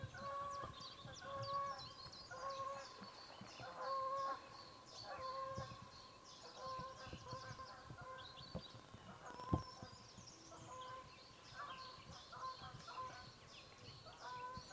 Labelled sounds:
Canada Goose (Branta canadensis)
- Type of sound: call, flight call
- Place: Saint-Brice, Mayenne, Pays de la Loire, France
- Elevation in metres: 70
- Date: 2021-03-28 09:00